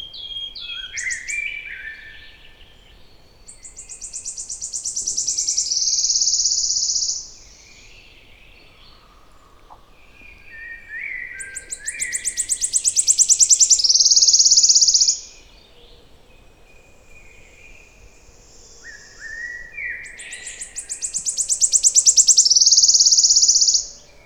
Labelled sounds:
Wood Warbler (Phylloscopus sibilatrix)
- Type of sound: song